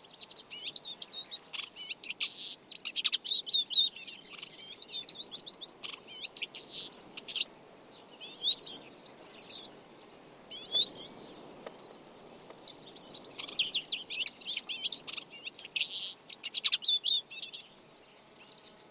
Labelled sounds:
Red-backed Shrike (Lanius collurio)